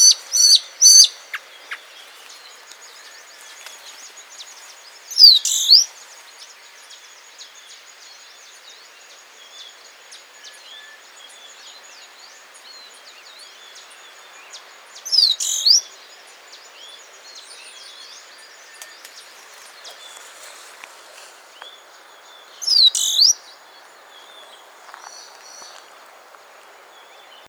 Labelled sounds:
Bolivian Brushfinch (Atlapetes rufinucha)
- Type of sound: song